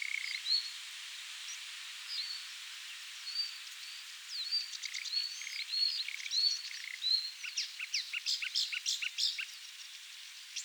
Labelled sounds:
Marsh Warbler (Acrocephalus palustris)
- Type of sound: song